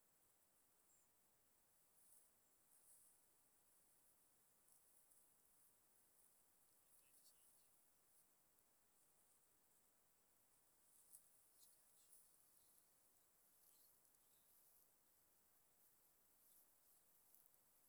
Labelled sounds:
Chorthippus binotatus
- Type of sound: calling song